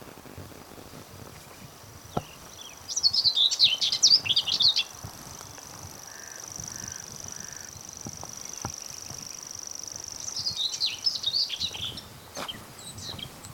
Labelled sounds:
Common Grasshopper Warbler (Locustella naevia)
- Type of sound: song
- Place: Porte-des-Bonnevaux, Isère, Auvergne-Rhône-Alpes, France
- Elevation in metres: 400
- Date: 2021-04-25 09:00